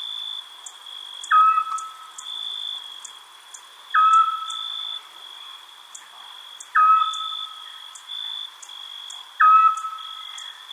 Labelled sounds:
Eurasian Scops Owl (Otus scops)
- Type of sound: song